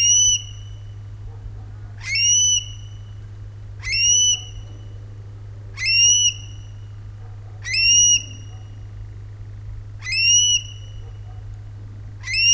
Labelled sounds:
Eurasian Stone-curlew (Burhinus oedicnemus)
- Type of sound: call